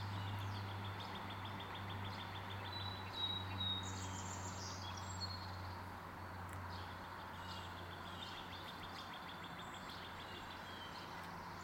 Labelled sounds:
Song Sparrow (Melospiza melodia)
- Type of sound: song